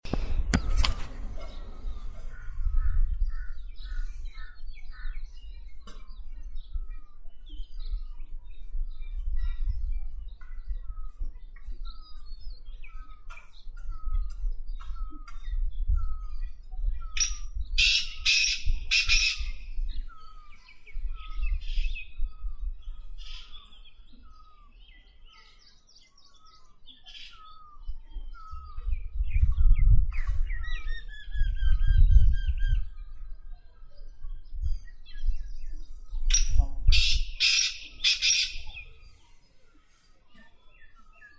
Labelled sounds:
Black Francolin (Francolinus francolinus)
- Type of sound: call
- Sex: male
- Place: Sarahan, Shimla, Himachal Pradesh, India
- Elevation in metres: 2200
- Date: 2013-05-05 10:30